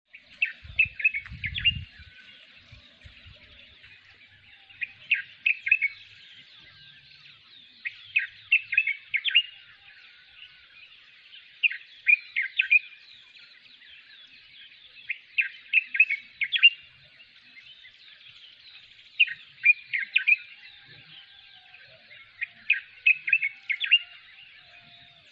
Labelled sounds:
Dark-capped Bulbul (Pycnonotus tricolor)
- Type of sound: song
- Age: adult
- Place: Mandegee farm, oloitoktok, Kenya
- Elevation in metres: 1500
- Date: 2020-12-11 5:58
- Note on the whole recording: bird sitting on a fence near the road